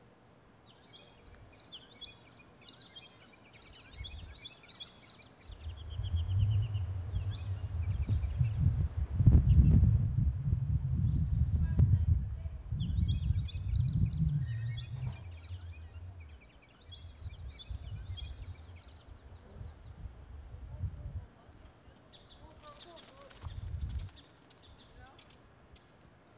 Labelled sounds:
Carib Grackle (Quiscalus lugubris)
- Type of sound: call, flight call, song
- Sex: male
- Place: Koolbaai, Sint Maarten, Netherlands
- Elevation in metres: 20
- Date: 2013-02-11 07:25
- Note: Resident. Group of 6 birds, 3 or possibly more of which were observed perched and calling from clump of tall palms near Simpson Bay Resort. Other 3 not seen until relocating near end. Three of group not seen well to age/sex. Urban- somewhat orchard-like. Bad wind, voices